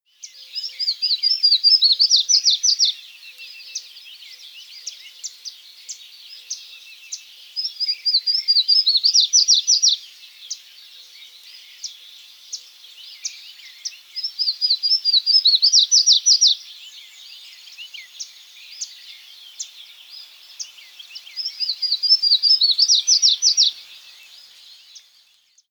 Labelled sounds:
Yellow-throated Warbler (Setophaga dominica)
- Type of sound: song
- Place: Texas: Kinney County; 26.1 km NE Brackettville, Miguel Canyon, United States
- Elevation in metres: 415
- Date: 2015-05-07 07:00
- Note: sparse oak forest; Field Number: TX2015 JRS 22